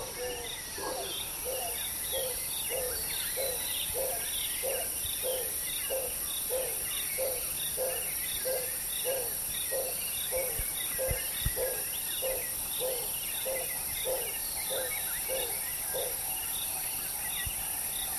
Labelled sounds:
Narina Trogon (Apaloderma narina)
- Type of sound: call
- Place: Makhado (near Louis Trichardt), Far North, Limpopo, South Africa
- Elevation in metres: 1100
- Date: 2013-12-20 17:30